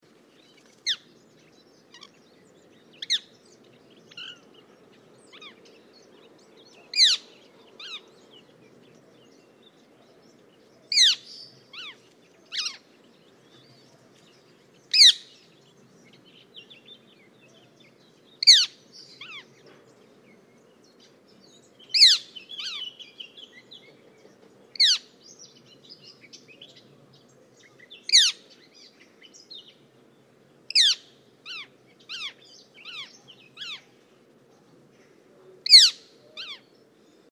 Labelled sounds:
Rose-ringed Parakeet (Psittacula krameri)
- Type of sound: call
- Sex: male
- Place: Genoa (near Genova), Città Metropolitana di Genova, Liguria, Italy
- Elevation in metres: 110
- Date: 2022-10-09 13:30